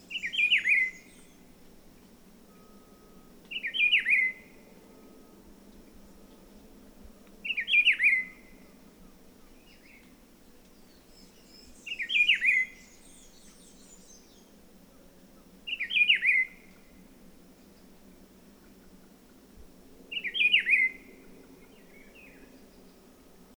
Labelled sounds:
Rufous-browed Peppershrike (Cyclarhis gujanensis)